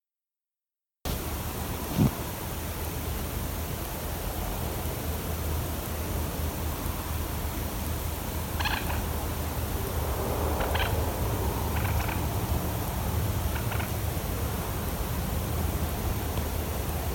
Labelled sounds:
Common Moorhen (Gallinula chloropus)
- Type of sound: nocturnal flight call
- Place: Great Britain (near Westhill), Highland Council, Scotland, United Kingdom
- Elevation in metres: 70
- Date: 2020-04-13 00:00